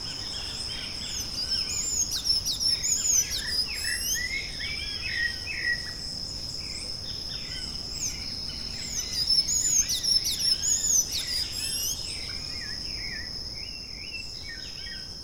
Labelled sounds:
Sayaca Tanager (Thraupis sayaca)
- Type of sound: song
- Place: Puerto Iguazú, Misiones, Argentina
- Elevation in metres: 160
- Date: 2022-12-08 06:00